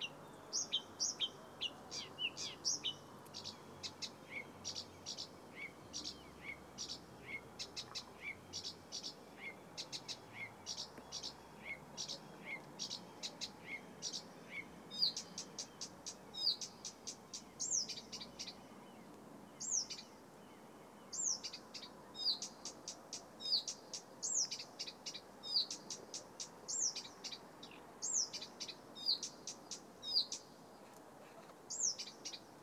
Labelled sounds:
Blyth's Reed Warbler (Acrocephalus dumetorum)
- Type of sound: song